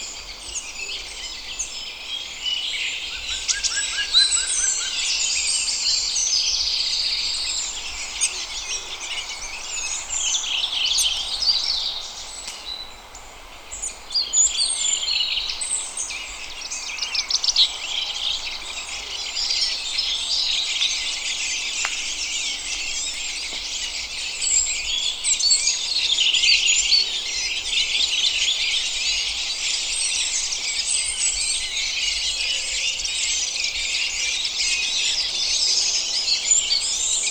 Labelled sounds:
Redwing (Turdus iliacus)
- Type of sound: call